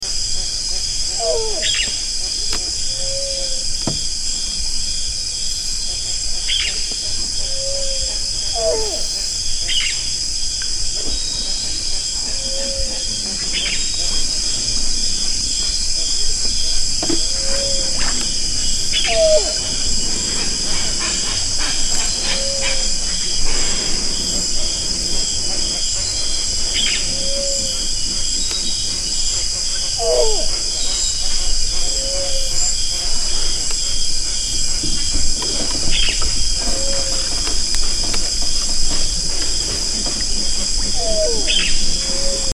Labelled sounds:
Zigzag Heron (Zebrilus undulatus)
- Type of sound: song
- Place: La Selva Lodge, Sucumbios/Napo, Ecuador
- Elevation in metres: 200
- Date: 2008-03-02 18:25